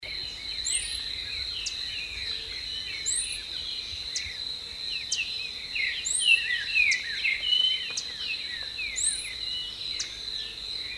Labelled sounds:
Paradise Tanager (Tangara chilensis)
- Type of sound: song
- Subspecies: chilensis
- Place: Zamora-Chinchipe: between Chito and Laurel, Ecuador
- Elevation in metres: 1340
- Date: 2004-02-13 06:10
- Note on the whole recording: Patch of semi-humid forest in cultivated area